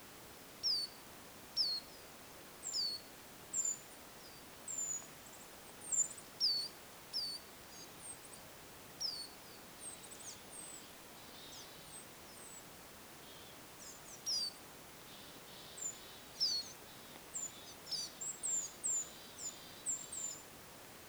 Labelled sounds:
Coal Tit (Periparus ater)
- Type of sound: call
- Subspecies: ater
- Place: Miskolc, Miskolci, Borsod-Abaúj-Zemplén, Hungary
- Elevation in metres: 750
- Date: 2012-01-27 11:00
- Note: Not modified. Edge of mature deciduous forest, but no exact location